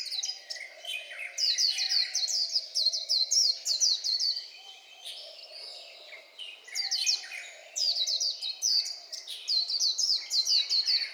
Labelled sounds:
Swinhoe's White-eye (Zosterops simplex)
- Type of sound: dawn song